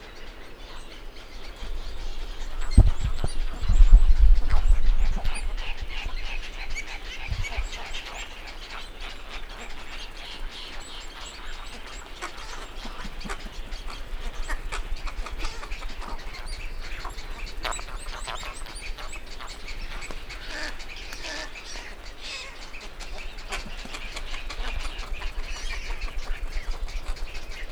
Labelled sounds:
Western Cattle Egret (Bubulcus ibis)
- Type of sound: begging call, call
- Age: adult, nestling
- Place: Cattle Egret Roost, Sand Island, Midway Atoll, United States
- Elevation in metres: 10
- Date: 2022-07-24 13:00
- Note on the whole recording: Recorded just below a Western Cattle Egret rookery on Sand Island. Multiple nests with nestlings and adults tending to them